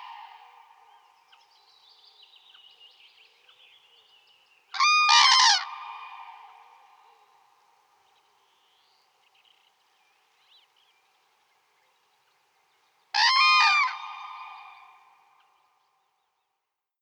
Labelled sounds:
Common Crane (Grus grus)